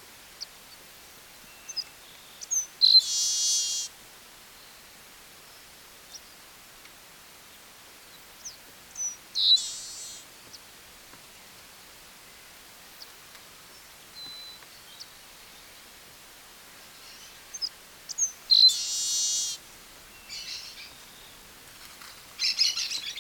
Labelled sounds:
White-browed Blackbird (Leistes superciliaris)